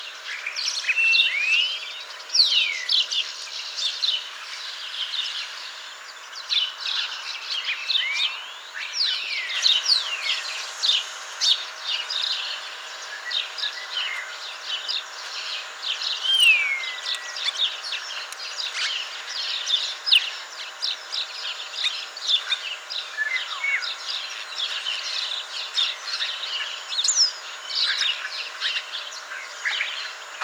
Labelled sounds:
Spotless Starling (Sturnus unicolor)
- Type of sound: song
- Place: Cortijo Salinas, Montecorto, Málaga, Andalucía, Spain
- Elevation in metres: 460
- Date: 2022-04-02 07:30
- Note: Sitting on rooftop